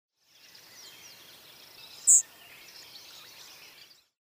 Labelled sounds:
Lincoln's Sparrow (Melospiza lincolnii)
- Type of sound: call
- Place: Grand Teton National Park, Moose Wilson Rd, Teton County, Wyoming, United States
- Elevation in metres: 2000
- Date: 2015-06-02 06:32
- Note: not seen in large forest opening